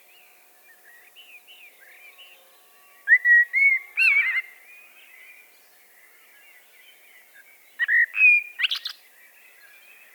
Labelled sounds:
Common Blackbird (Turdus merula)